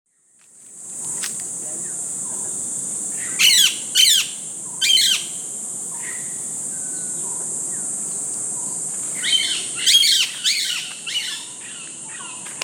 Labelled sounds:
Alexandrine Parakeet (Psittacula eupatria)
- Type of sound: call
- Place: Kurunegala, Kurunegala, North Western Province, Sri Lanka
- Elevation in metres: 300
- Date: 2021-03-20 08:30
- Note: Recorded closer to the nests from the canopy